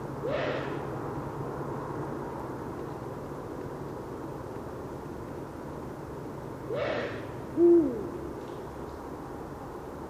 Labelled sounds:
Eurasian Eagle-Owl (Bubo bubo)